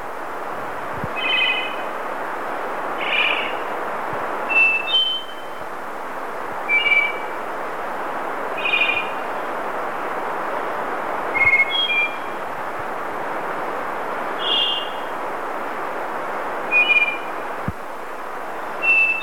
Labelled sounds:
Speckled Nightingale-Thrush (Catharus maculatus)
- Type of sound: song